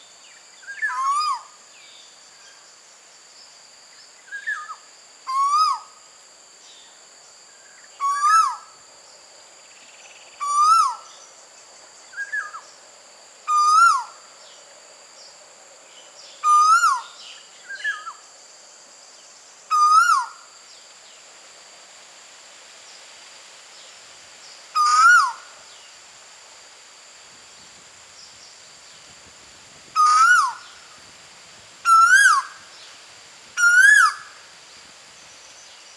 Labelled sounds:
Asian Koel (Eudynamys scolopaceus)
- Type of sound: call
- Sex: male
- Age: adult
- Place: Kranji Marshes, Singapore
- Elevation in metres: 10
- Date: 2023-03-19 09:25